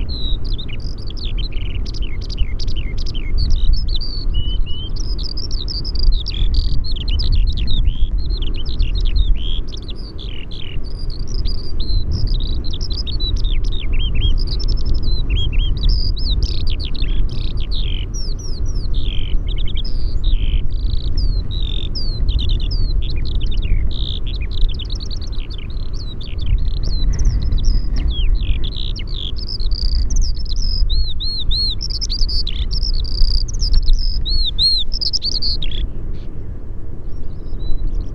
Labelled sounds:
Eurasian Skylark (Alauda arvensis)
- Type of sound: song